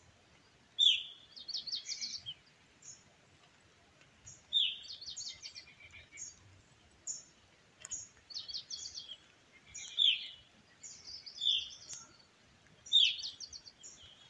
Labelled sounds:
Evening Grosbeak (Hesperiphona vespertina)
- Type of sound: call
- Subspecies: montana
- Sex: male
- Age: adult
- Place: Camino a Tierra Grande, Acajete, Ver., Mexico
- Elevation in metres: 3000
- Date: 2021-05-05 12:30